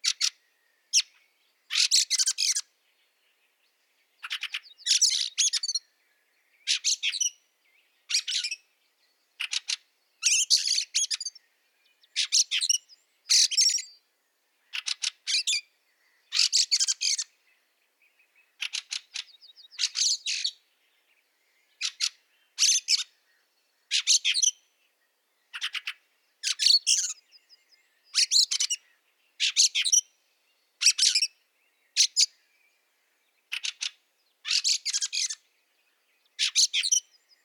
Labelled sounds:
Fieldfare (Turdus pilaris)
- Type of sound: song